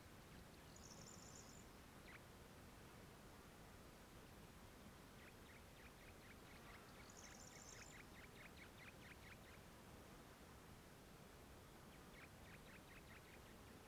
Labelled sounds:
Corn Bunting (Emberiza calandra)
- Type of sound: song